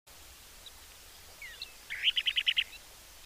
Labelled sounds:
Kentish Plover (Charadrius alexandrinus)
- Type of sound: song
- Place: salinas de bonanza, sanlúcar de barrameda, cádiz, andalucía, Spain
- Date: 2016-08-07
- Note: Grabado por audiotrampeo en un cristalizador de unas salinas